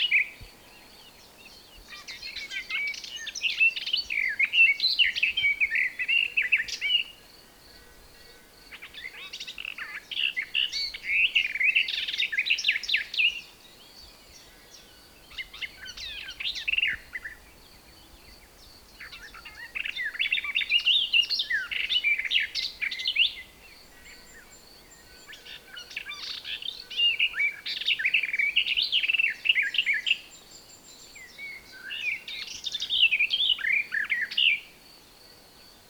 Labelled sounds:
Garden Warbler (Sylvia borin)
- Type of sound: song